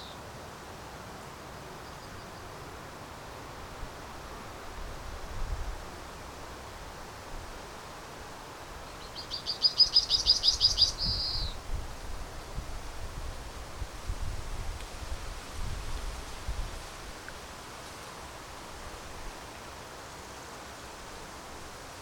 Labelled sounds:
Yellowhammer (Emberiza citrinella)